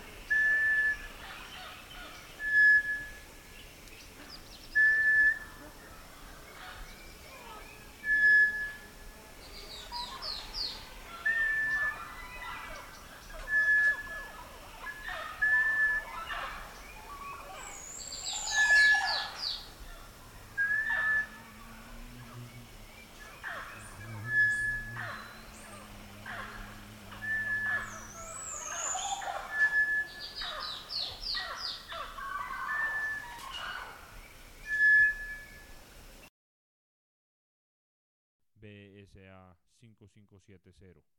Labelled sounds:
Black-throated Antbird (Myrmophylax atrothorax)